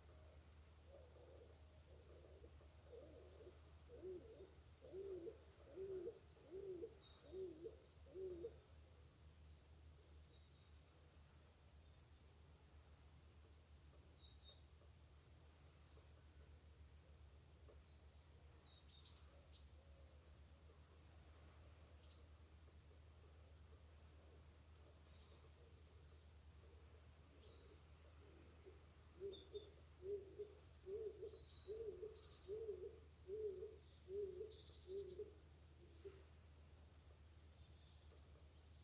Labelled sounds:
Stock Dove (Columba oenas)
- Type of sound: song